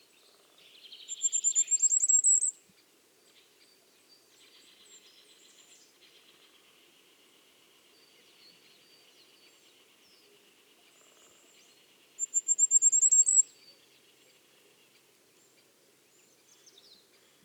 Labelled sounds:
Common Firecrest (Regulus ignicapilla)
- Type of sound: song